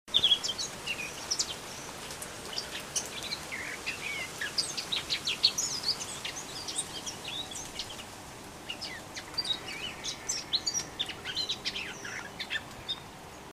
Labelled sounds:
Garden Warbler (Sylvia borin)
- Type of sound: subsong
- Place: Huizen, Huizen, North Holland, Netherlands
- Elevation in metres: 0
- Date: 2010-09-08
- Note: Plastic song in late summer